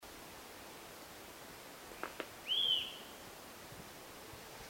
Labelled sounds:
Nutting's Flycatcher (Myiarchus nuttingi)
- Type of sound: song
- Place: El Congo, Chinandega, Nicaragua
- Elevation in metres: 60
- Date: 2015-10-07 09:30